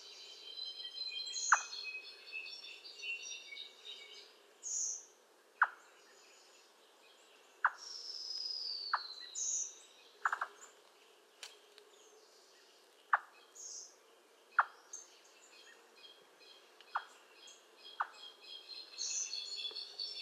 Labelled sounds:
Mountain Trogon (Trogon mexicanus)
- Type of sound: call